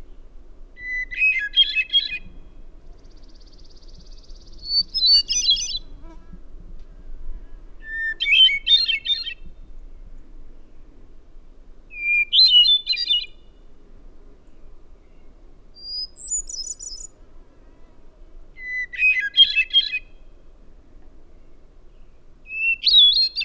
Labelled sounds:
Hermit Thrush (Catharus guttatus)
- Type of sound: song